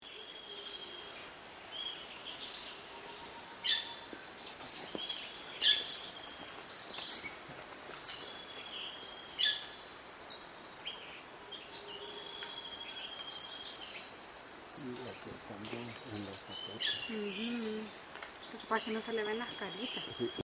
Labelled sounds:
Brown-hooded Parrot (Pyrilia haematotis)
- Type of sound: call
- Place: Parque Nacional Sierra de Agalta, sector Talgua, Olancho, Honduras
- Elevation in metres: 650
- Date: 2014-02-12 07:00